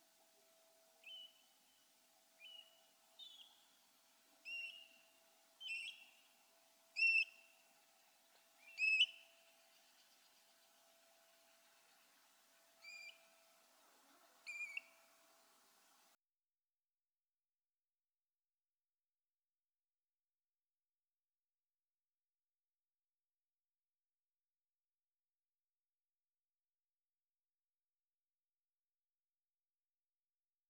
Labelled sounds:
European Golden Plover (Pluvialis apricaria)
- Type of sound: nocturnal flight call
- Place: Arrondissement de Morlaix (near Lanhouarneau), Finistère, Bretagne, France
- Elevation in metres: 80
- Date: 2023-02-04 20:30